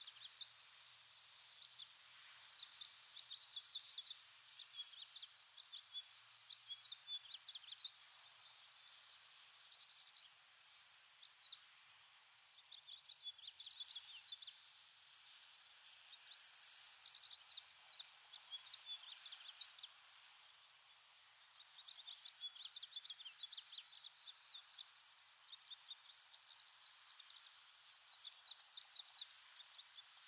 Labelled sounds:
Grasshopper Sparrow (Ammodramus savannarum)
- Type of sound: song